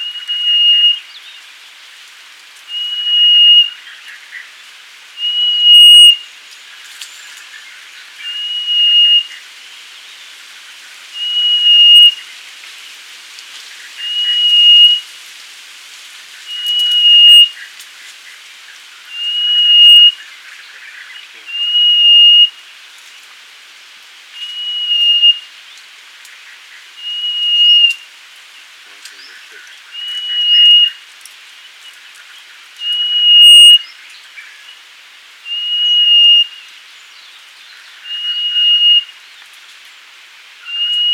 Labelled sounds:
Winifred's Warbler (Scepomycter winifredae)
- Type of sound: call